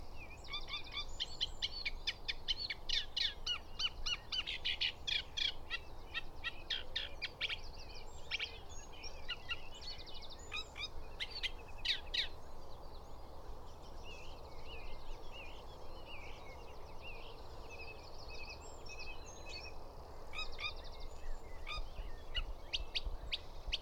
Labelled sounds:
Eurasian Reed Warbler (Acrocephalus scirpaceus)
- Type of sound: song
- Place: Five Mile Point, Ireland
- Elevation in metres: 0
- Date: 2021-06-01 07:00